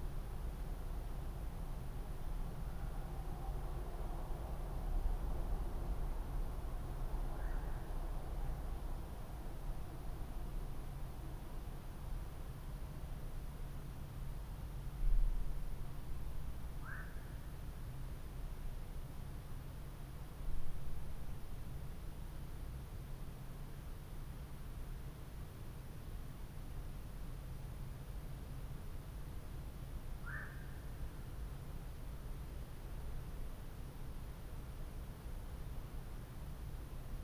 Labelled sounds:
Black-crowned Night Heron (Nycticorax nycticorax)
- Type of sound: flight call